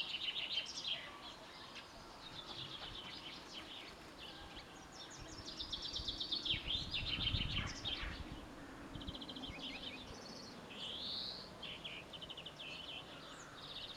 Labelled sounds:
Common Chaffinch (Fringilla coelebs)